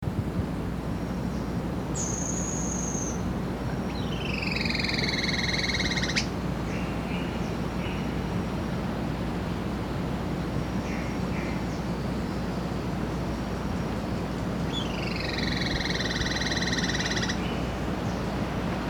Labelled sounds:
White-throated Spadebill (Platyrinchus mystaceus)
- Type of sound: song
- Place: Pedra Branca State Park Rio de Janeiro, Brazil
- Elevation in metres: 450
- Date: 2004-11-04 08:50